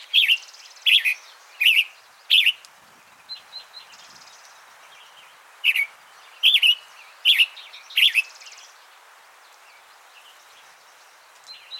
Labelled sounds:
Western Tanager (Piranga ludoviciana)
- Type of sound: call, song
- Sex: male
- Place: Eldorado Springs, Boulder County, Colorado, United States
- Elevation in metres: 1800
- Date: 2018-07-04 05:10
- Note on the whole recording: Various utterances from a Western Tanager singing from a Ponderosa Pine